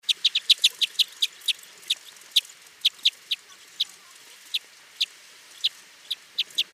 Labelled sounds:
Red Crossbill (Loxia curvirostra)
- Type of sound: flight call
- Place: Vysoké Tatry, Poprad District, Prešov Region, Slovakia
- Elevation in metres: 1300
- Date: 2016-12-29 14:00